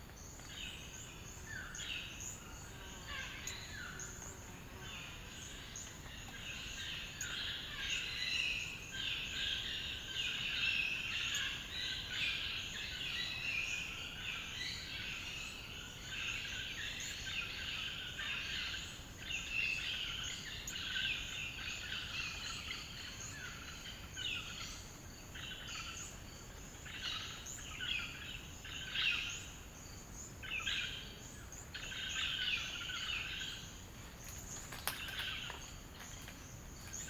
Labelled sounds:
Brown-hooded Parrot (Pyrilia haematotis)
- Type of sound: call, flight call
- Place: Parque Nacional San Lorenzo, Colón, Panamá, Panama
- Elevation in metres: 140
- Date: 2021-07-01 07:00